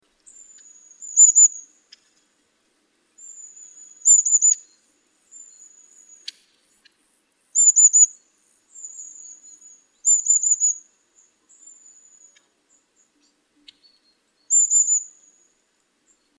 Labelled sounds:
Long-tailed Tit (Aegithalos caudatus)
- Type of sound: call
- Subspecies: europaeus
- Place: Farárova jama, Slovakia
- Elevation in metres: 500
- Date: 2010-10-01 16:00